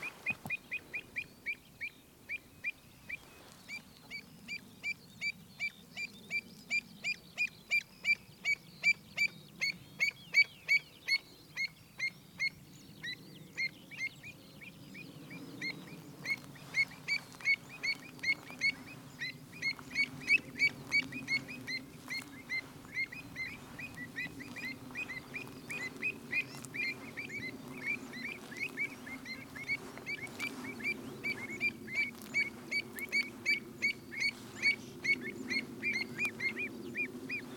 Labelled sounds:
Pied Avocet (Recurvirostra avosetta)
- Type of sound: alarm call
- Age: adult
- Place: Charron, Charente-Maritime, Nouvelle-Aquitaine, France
- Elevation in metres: 0
- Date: 2022-05-27 09:00